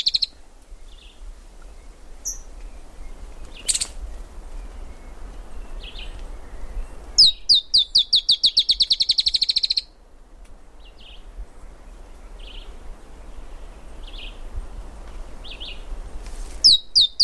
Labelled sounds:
Dusky-tailed Antbird (Drymophila malura)
- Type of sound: song